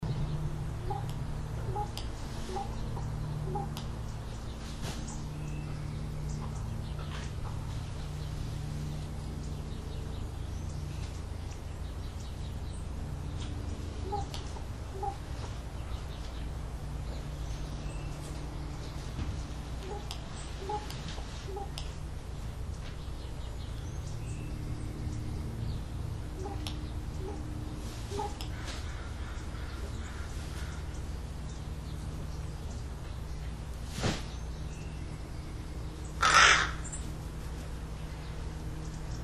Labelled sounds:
American Crow (Corvus brachyrhynchos)
- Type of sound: call
- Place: Dunn Ave, Victoria, Vancouver Island, BC, Canada
- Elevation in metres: 50
- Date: 2014-03-11 16:15
- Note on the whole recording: Guttural note and bill-snap given simultaneously in groups of ~3 -5. Bird was perched and bowed the head downwards with each vocalization and bill-snap. In second half of cut are caws from same individual